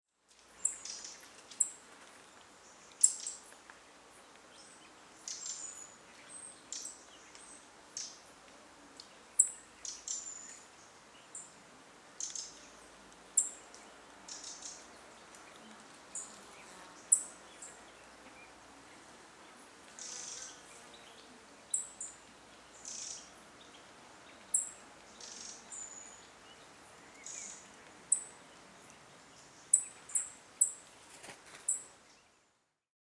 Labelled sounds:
Song Thrush (Turdus philomelos)
- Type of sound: call, flight call
- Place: L'âne qui vole (near Cordes-sur-Ciel), Tarn, Occitanie, France
- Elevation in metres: 180
- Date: 2023-09-25 12:35
- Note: High-pass filtered. ls12 + xx